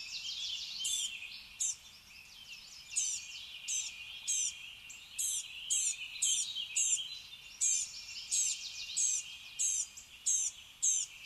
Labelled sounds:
Blue-grey Gnatcatcher (Polioptila caerulea)
- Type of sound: song